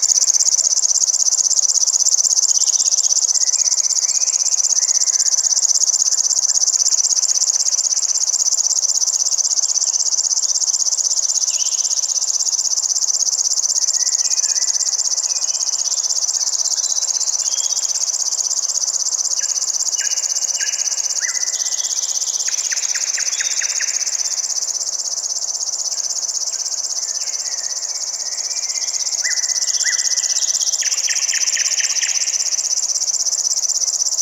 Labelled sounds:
River Warbler (Locustella fluviatilis)
- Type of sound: song